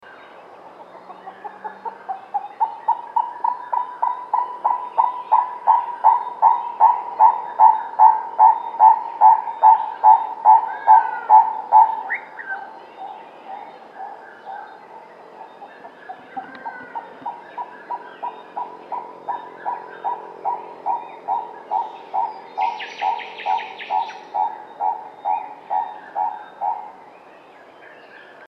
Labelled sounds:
Purple-crested Turaco (Gallirex porphyreolophus)
- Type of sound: song
- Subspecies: porphyreolophus
- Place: Dlinza Forest, Eshowe, South Africa
- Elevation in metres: 500
- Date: 2019-11-09 15:05